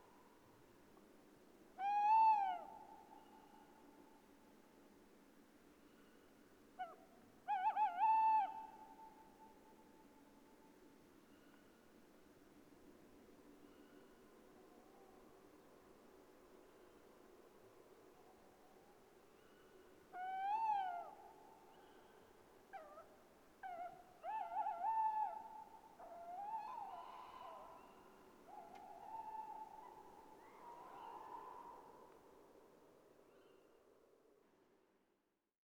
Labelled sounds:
Tawny Owl (Strix aluco)
- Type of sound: song